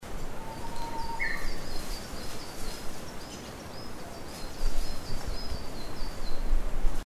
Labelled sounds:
Japanese Bush Warbler (Horornis diphone)
- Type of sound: song
- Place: Shiratani Unsuikyo, Yakushima, Japan
- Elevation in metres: 750
- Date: 2015-03-24 13:29